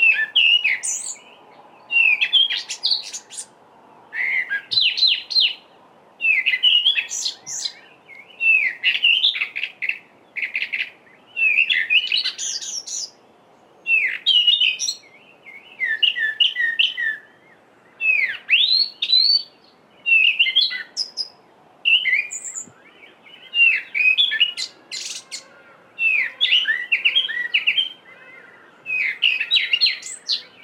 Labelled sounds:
Cape Robin-Chat (Cossypha caffra)
- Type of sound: dawn song